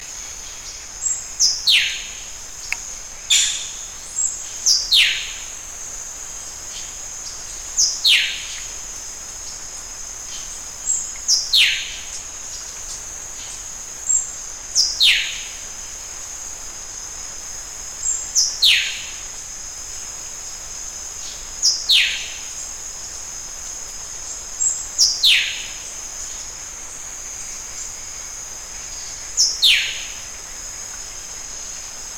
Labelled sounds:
Buff-breasted Wren (Cantorchilus leucotis)
- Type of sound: song
- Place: Junglaven area, Amazonas, Venezuela
- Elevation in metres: 100
- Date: 1993-11-01
- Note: ID certainty 100%. (Archiv. tape 5 side B track 37 seq. A)